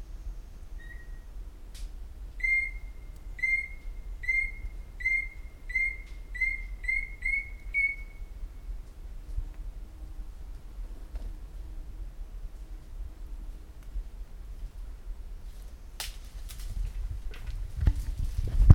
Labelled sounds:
Chestnut-naped Antpitta (Grallaria nuchalis)
- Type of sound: song